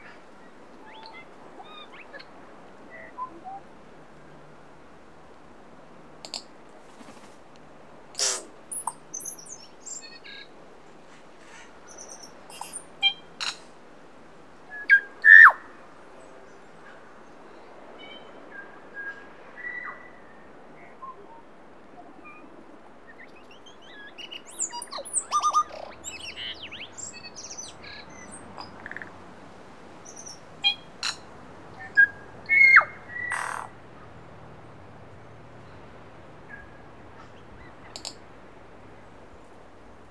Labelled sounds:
Tui (Prosthemadera novaeseelandiae)
- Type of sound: song